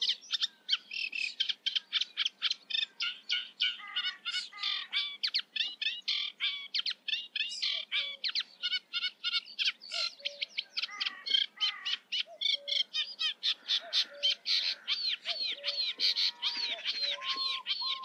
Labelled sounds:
Eurasian Reed Warbler (Acrocephalus scirpaceus)
- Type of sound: song